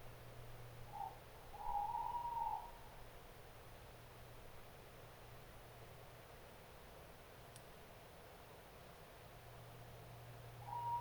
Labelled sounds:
Tawny Owl (Strix aluco)